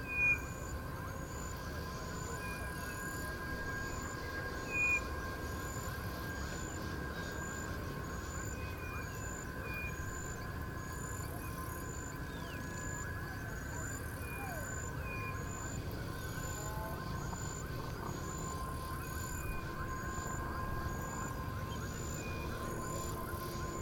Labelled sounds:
White-bellied Nothura (Nothura boraquira)